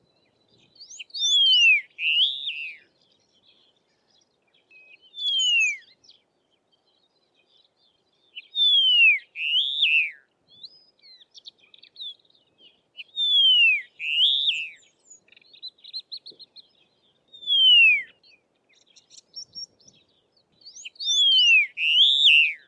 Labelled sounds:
Karoo Long-billed Lark (Certhilauda subcoronata)
- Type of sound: song
- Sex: male
- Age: adult
- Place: Aberdeen Plain (near Noagashoogte), Sarah Baartman District Municipality, Eastern Cape, South Africa
- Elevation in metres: 480
- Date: 2022-10-08 10:30
- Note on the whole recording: This Karoo Long-billed Lark was singing from a low bush in an open plain with some scattered low bushes